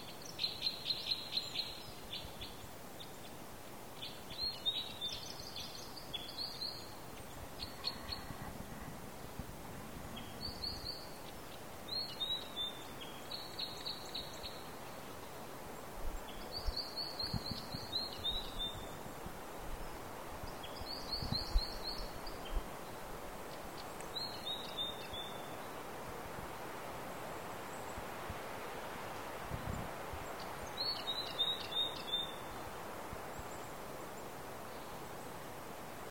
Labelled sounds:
Red Crossbill (Loxia curvirostra)
- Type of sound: song